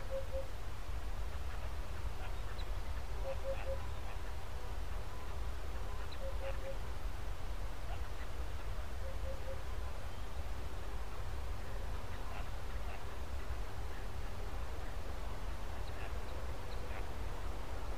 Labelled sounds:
Eurasian Hoopoe (Upupa epops)